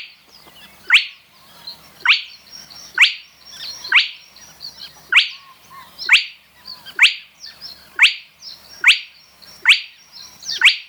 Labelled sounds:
Spotted Crake (Porzana porzana)
- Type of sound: song